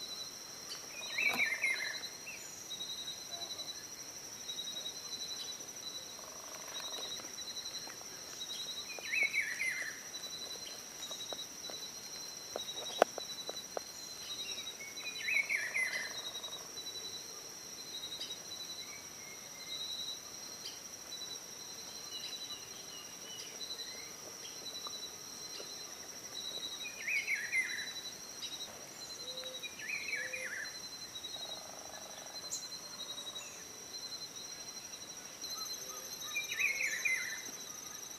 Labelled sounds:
Rufous-browed Peppershrike (Cyclarhis gujanensis)
- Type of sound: song